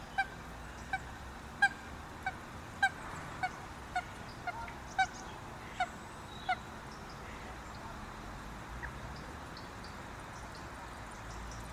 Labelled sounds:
Eurasian Coot (Fulica atra)
- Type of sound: call
- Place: Genneper Parken, Eindhoven, Noord-Brabant, Netherlands
- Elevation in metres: 20
- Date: 0221-09-28 10:31